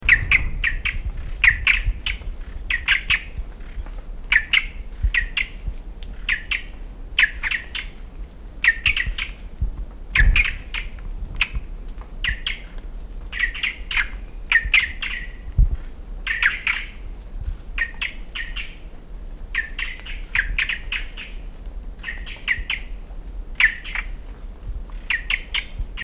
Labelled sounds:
Plain-tailed Wren (Pheugopedius euophrys)
- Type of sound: call
- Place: Reserva Tapichalaca, Valladolid, Zamora-Chinchipe, Ecuador
- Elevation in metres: 2500
- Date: 2005-04-06 10:00